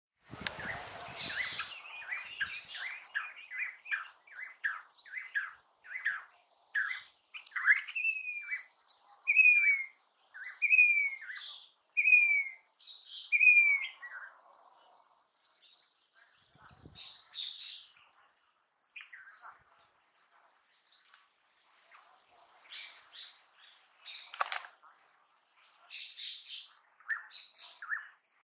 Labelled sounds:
Grey-bellied Cuckoo (Cacomantis passerinus)
- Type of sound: call
- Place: Hingolgadh Nature Education Sanctuary (near Hingolgadh), Rajkot, Gujarat, India
- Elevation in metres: 260
- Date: 2016-08-08 15:16
- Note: It is a recording of Adult Grey-bellied Cuckoo. There were two individuals of Grey-bellied Cuckoo calling each-other( monsoon season). Only one was visible and another one heard from distant